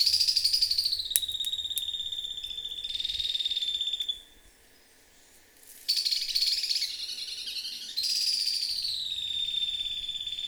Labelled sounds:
Rufous-breasted Leaftosser (Sclerurus scansor)
- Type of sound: song